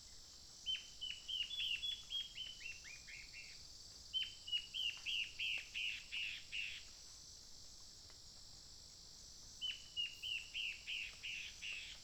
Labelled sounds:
Peruvian Warbling Antbird (Hypocnemis peruviana)
- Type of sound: song